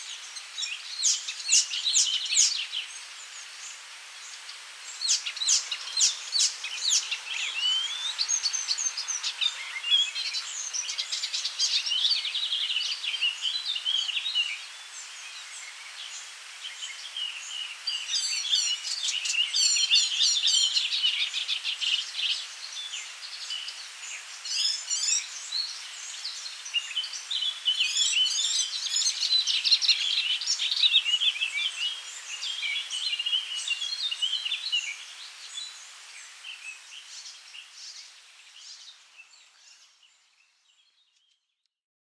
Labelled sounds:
Icterine Warbler (Hippolais icterina)